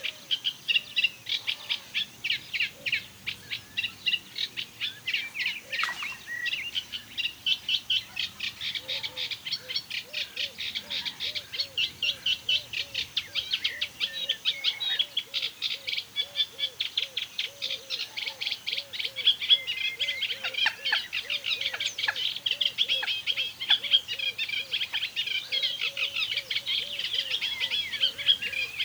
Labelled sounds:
Eurasian Reed Warbler (Acrocephalus scirpaceus)
- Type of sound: song